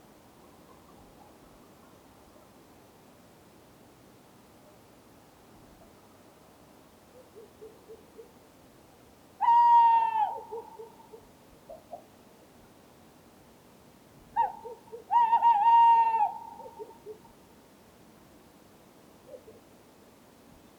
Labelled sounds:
Tawny Owl (Strix aluco)
- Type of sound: song